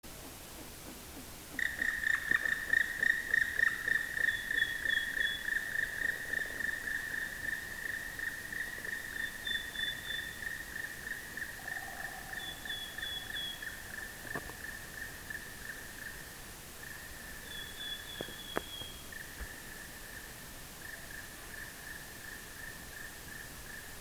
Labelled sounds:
Black Woodpecker (Dryocopus martius)
- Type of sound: call
- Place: Kilemarskiy rayon, Respublika Mariy El, Russian Federation
- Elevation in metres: 100
- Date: 2016-04-02 06:30